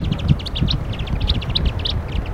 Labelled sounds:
Rufous-banded Miner (Geositta rufipennis)
- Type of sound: call
- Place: Sierra Baguales, Ultima Esperanza, Región de Magallanes y de la Antártica Chilena, Chile
- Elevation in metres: 240
- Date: 2017-04-06 12:26
- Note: Unusual location for this time of year and uploaded primarily for documentation. Equipment: Sony PCM-M10 recorder and a Sennheiser ME67 microphone